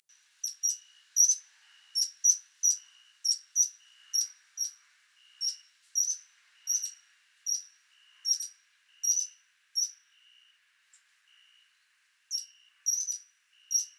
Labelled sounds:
Blue-throated Mountaingem (Lampornis clemenciae)
- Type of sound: call
- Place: Lomas de Bezares Miguel Hidalgo, Ciudad de México, Mexico
- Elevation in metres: 2500
- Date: 2022-07-12 20:39